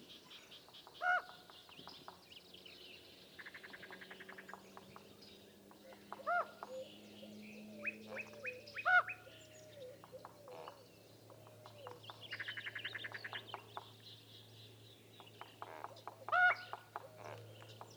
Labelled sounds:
Northern Raven (Corvus corax)
- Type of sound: call